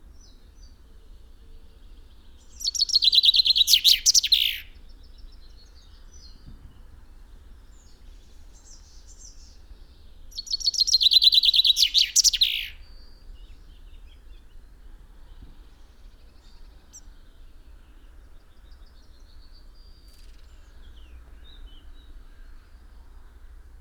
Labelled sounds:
Common Chaffinch (Fringilla coelebs)
- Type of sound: song
- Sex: male
- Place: Ryedale District (near West Lutton), North Yorkshire, England, United Kingdom
- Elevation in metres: 100
- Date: 2014-03-05 07:33